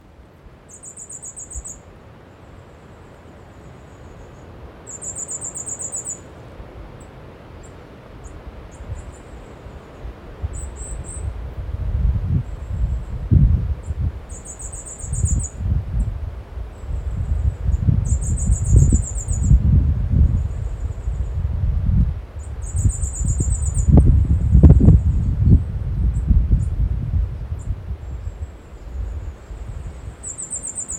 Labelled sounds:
Goldcrest (Regulus regulus)
- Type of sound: alarm call, call
- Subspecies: inermis
- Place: Trilho da Rocha do Penedo (near Raminho), Angra do Heroísmo, Açores, Portugal
- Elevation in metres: 130
- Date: 2022-11-05 18:00